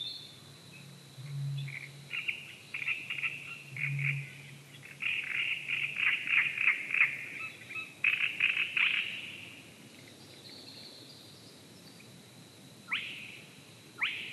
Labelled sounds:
Great Reed Warbler (Acrocephalus arundinaceus)
- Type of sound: song